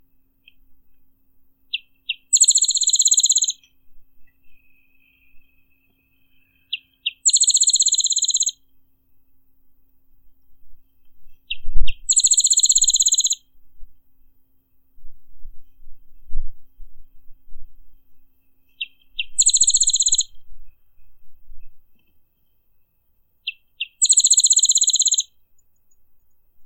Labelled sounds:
Rufous-winged Sparrow (Peucaea carpalis)
- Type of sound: song
- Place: Gilbert Ray CG, Pima County, Arizona, United States
- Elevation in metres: 800
- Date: 2019-04-03 08:00